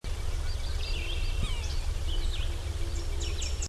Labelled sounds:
Yellow-bellied Sapsucker (Sphyrapicus varius)
- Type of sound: call
- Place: Wood Buffalo (near Fort McMurray), Division No. 16, Alberta, Canada
- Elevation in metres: 260
- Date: 2014-06-19 06:00
- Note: Looking for that nasally sound between seconds 1 - 2